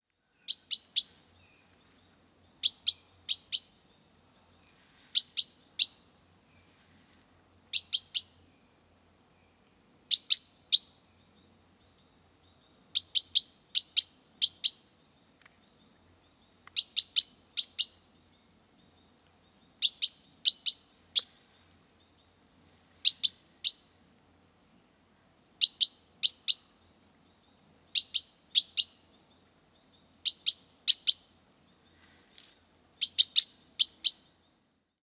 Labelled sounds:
Great Tit (Parus major)
- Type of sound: call
- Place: Bådahällan, Umeå Municipality, Västerbotten County, Sweden
- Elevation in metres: 0
- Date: 2023-03-30 08:00